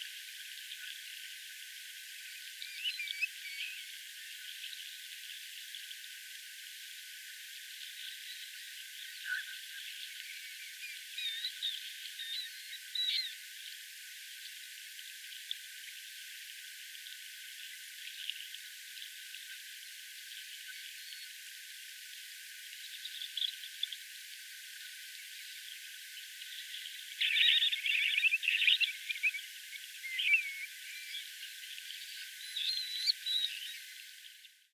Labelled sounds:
Grey Plover (Pluvialis squatarola)